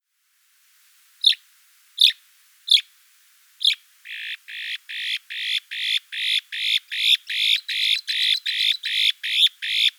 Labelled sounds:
Rufous-banded Miner (Geositta rufipennis)
- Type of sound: call
- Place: Minas de Paramillos, Villavicencio, Mendoza, Argentina
- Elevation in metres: 2800
- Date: 2018-10-15 07:00